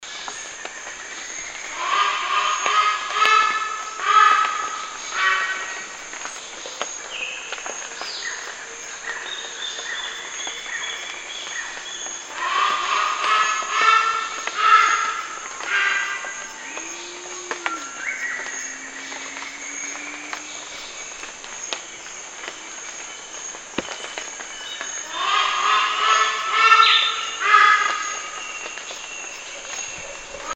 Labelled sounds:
Black-billed Brushturkey (Talegalla fuscirostris)
- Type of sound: call, song
- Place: Kwatu Lodge (clearing location), Ketu River (Elevala River tributary), Western Province, Papua New Guinea
- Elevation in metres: 40
- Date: 2015-07-25 07:38
- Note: Same bird as XC268373, XC268376